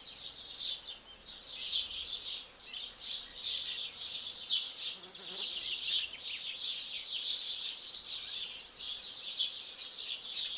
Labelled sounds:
House Sparrow (Passer domesticus)